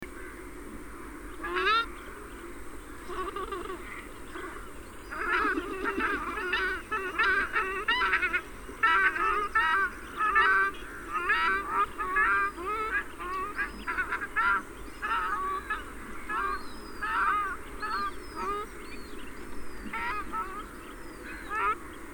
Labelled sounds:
Ruddy Shelduck (Tadorna ferruginea)
- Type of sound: call, flight call
- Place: Dhado-Carambolim, North Goa, Goa, India
- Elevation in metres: 0
- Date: 2014-12-01 16:00